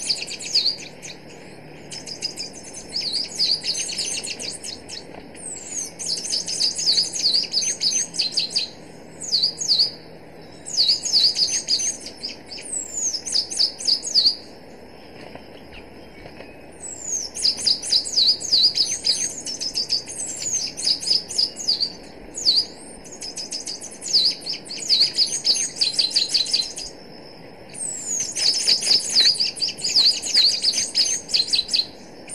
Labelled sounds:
Choco Brushfinch (Atlapetes crassus)
- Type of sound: song